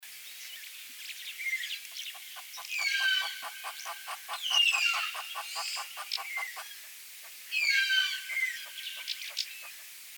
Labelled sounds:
Rock Martin (Ptyonoprogne fuligula)
- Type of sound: flight call
- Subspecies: rufigula
- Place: Sandia Lodge nr Lake Baringo, Kenya
- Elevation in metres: 1000
- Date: 2018-11-20 06:53